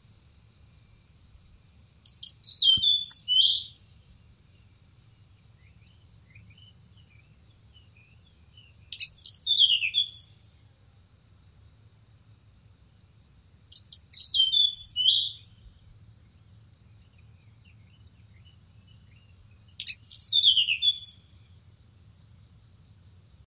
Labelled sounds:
Hainan Blue Flycatcher (Cyornis hainanus)
- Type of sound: song